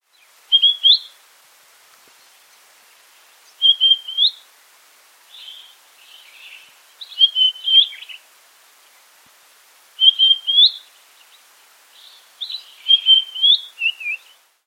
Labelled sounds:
White-browed Scrub Robin (Cercotrichas leucophrys)
- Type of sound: call
- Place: Sibuya Private Reserve, Port Alfred, Western District, Eastern Cape, South Africa
- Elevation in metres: 40
- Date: 2021-06-07 09:23
- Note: Calling from within scrubby edge of valley bush